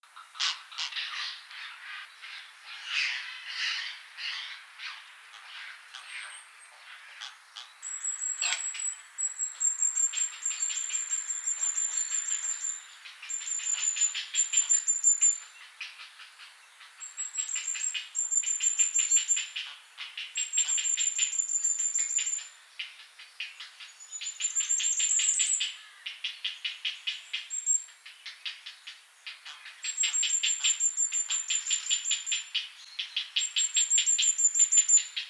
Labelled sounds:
Grey Heron (Ardea cinerea)
- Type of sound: begging call
- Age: juvenile
- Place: Grünsink, near Hofstetten, Landsberg am Lech, Oberbayern, Bayern, Germany
- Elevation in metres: 650
- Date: 2022-04-13 08:22
- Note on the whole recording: a colonie with about 7 nests. These are the first nestlings I hear this year, together with the first Cuckoo and the first Willow Warbler, singing